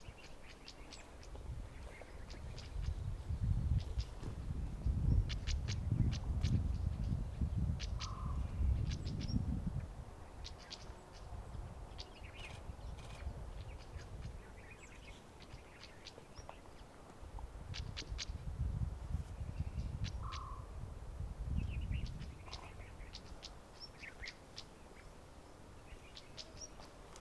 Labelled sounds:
African Stonechat (Saxicola torquatus)
- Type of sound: alarm call
- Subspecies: felix
- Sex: female, male
- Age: adult
- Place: Al Soudah Creek, السودة, Abha, Aseer Province, Saudi Arabia
- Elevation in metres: 2500
- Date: 2023-10-13 11:00